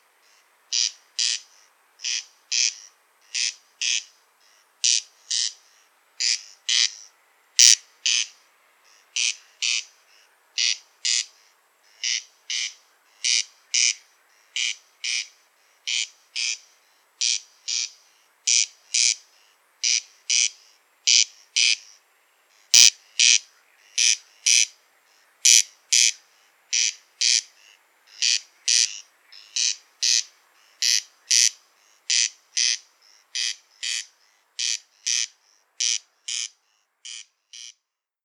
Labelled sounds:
Corn Crake (Crex crex)
- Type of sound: song